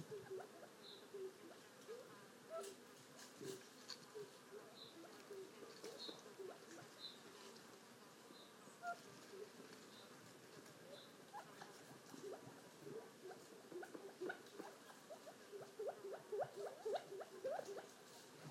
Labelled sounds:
Gambel's Quail (Callipepla gambelii)
- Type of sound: call